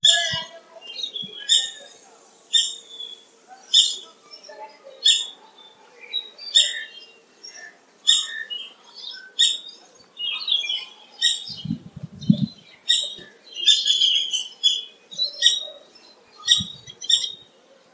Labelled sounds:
Streak-throated Woodpecker (Picus xanthopygaeus)
- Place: Dankuni, Hooghly, West Bengal, India
- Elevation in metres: 10
- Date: 2020-05-02 10:30